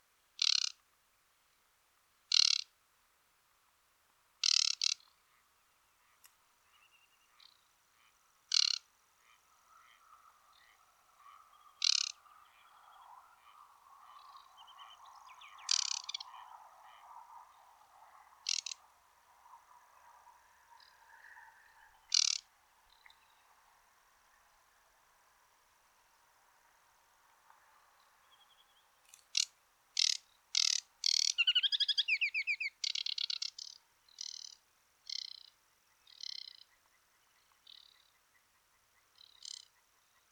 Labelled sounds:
Aquatic Warbler (Acrocephalus paludicola)
- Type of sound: song
- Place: Lawki Swamp, Biebrza NP, Gm. Trzcianne, moniecki, podlaskie, Poland
- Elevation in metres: 100
- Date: 2020-05-09 21:20